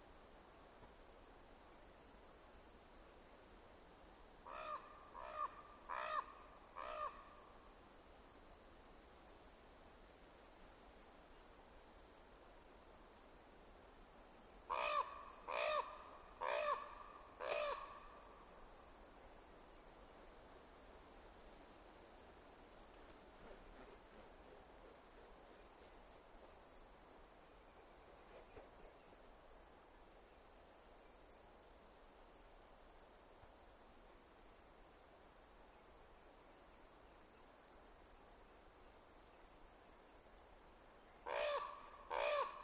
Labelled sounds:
Northern Raven (Corvus corax)
- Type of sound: call